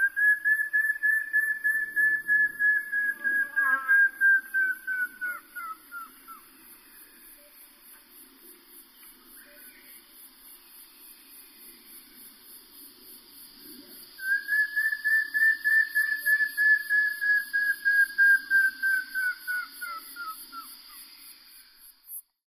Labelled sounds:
Chocolate-backed Kingfisher (Halcyon badia)
- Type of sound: song